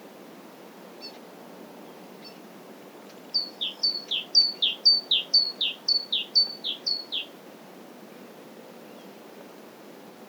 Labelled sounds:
Great Tit (Parus major)
- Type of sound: song